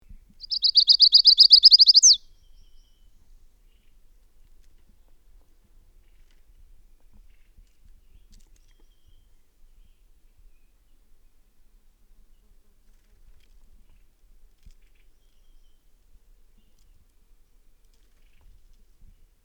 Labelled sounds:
Colima Warbler (Leiothlypis crissalis)
- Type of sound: song
- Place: Pinnacles Trail, Big Bend National Park, Brewster Co., Texas, United States
- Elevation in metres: 1900
- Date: 2009-05-18 10:00
- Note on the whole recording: This version of the song a bit slower and more musical than most I heard. This individual was actively singing while foraging, and occasionally sang from the ground